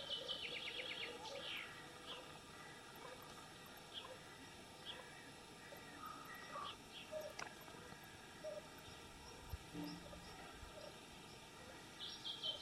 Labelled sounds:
Common Chaffinch (Fringilla coelebs)
- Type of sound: song